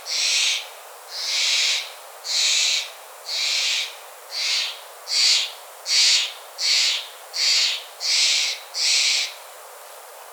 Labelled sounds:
Steller's Jay (Cyanocitta stelleri)
- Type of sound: call
- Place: Ramsey Canyon Preserve, Cochise County, Arizona, United States
- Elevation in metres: 1700
- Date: 2020-01-26 11:00